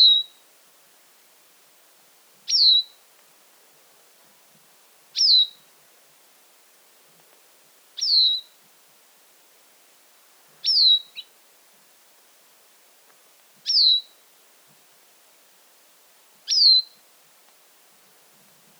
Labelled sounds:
Bicknell's Thrush (Catharus bicknelli)
- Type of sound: call